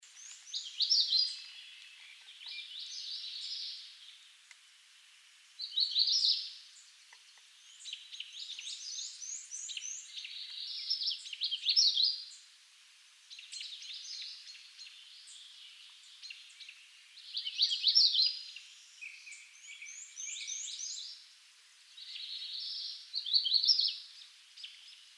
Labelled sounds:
Magnolia Warbler (Setophaga magnolia)
- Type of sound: song
- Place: Luyben Mainline Access Road, Liard Highway, British Columbia, Canada
- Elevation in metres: 500
- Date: 2014-06-15 10:41